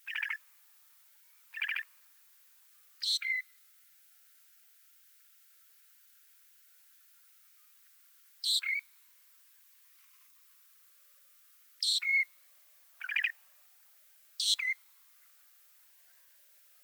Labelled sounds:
Loggerhead Shrike (Lanius ludovicianus)
- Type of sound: song